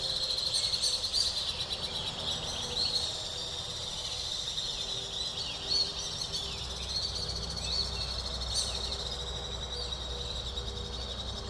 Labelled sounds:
Alpine Swift (Tachymarptis melba)